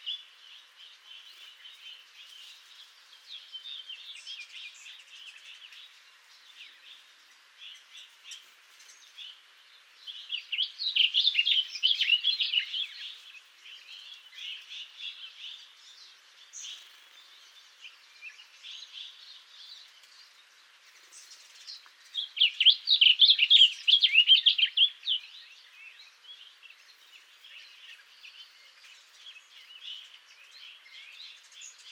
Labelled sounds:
Blue Grosbeak (Passerina caerulea)
- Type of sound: song